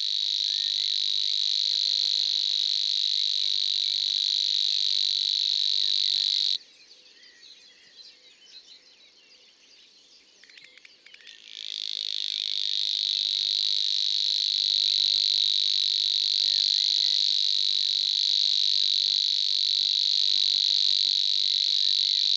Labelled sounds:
Savi's Warbler (Locustella luscinioides)